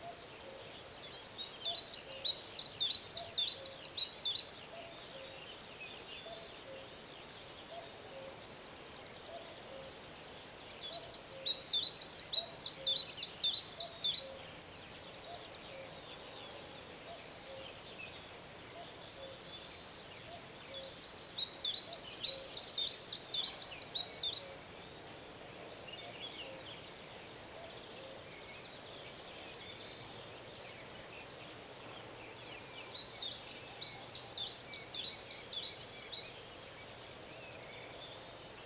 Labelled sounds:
Common Chiffchaff (Phylloscopus collybita)
- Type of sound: song